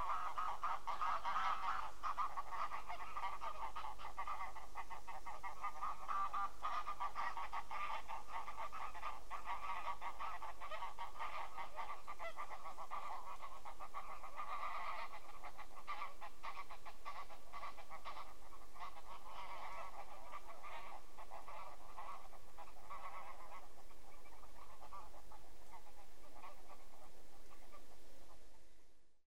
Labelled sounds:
Greylag Goose (Anser anser)
- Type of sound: call